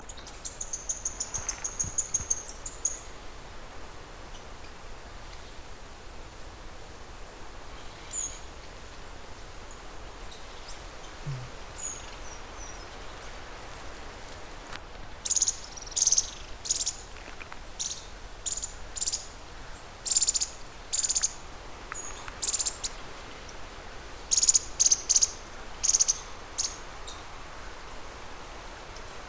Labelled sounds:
Olive Spinetail (Cranioleuca obsoleta)
- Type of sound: call
- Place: Aparados da Serra, Rio Grande do Sul, Brazil
- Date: 2005-08-06 09:30
- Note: ID certainty 100%. (Archiv. tape 381 side B track 10 seq. C)